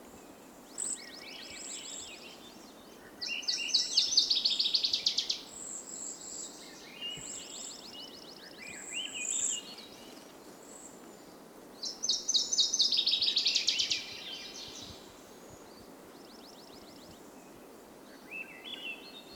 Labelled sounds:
Northern Waterthrush (Parkesia noveboracensis)
- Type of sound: song